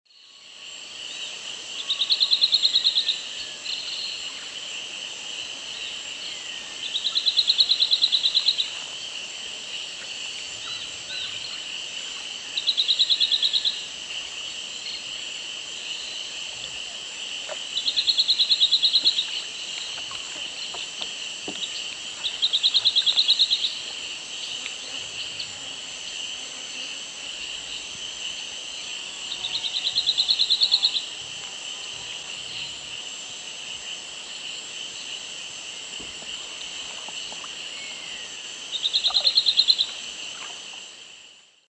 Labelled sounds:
Tropical Gnatcatcher (Polioptila plumbea)
- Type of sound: song
- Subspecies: parvirostris
- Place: Pastaza: Kapawi area, left bank Río Pastaza, Ecuador
- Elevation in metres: 250